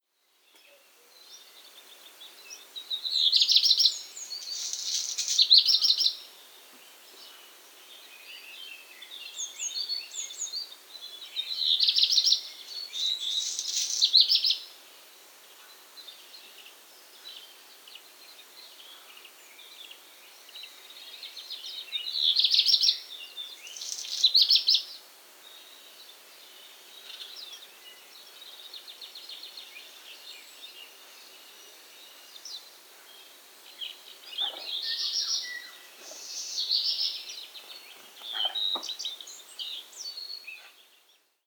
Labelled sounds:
Black Redstart (Phoenicurus ochruros)
- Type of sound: song
- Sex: male
- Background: Oriolus oriolus at 35 secs (1st this year)
- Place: Marval, Haute-Vienne, Nouvelle-Aquitaine, France
- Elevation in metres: 340
- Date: 2020-04-25 09:00
- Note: Bird singing in garden of rural village. A little unusual as they normally sing from rooftops of surrounding buildings. First Golden Oriole of the year heard at 35 secs